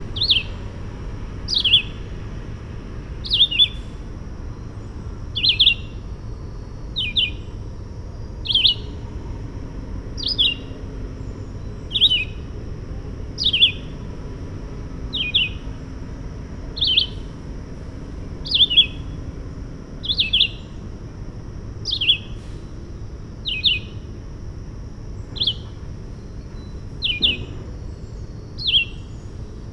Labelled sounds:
Red-eyed Vireo (Vireo olivaceus)
- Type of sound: song
- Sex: male
- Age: adult
- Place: Mont Royal Cemetery, Montréal, Québec, Canada
- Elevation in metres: 160
- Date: 2023-07-12 08:00
- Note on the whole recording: Singing unseen from high in a deciduous tree above the path on the edge of the mountain slope